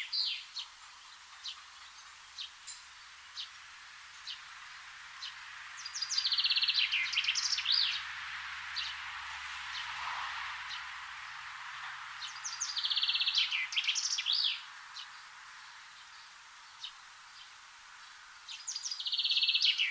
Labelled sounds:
Common Chaffinch (Fringilla coelebs)
- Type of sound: song